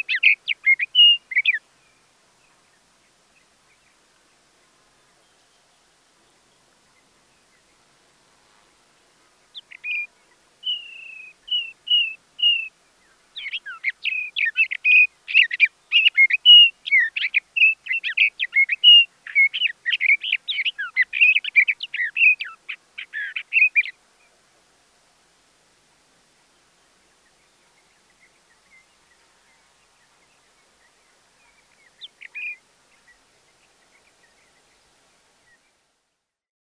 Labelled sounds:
Sage Thrasher (Oreoscoptes montanus)
- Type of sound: song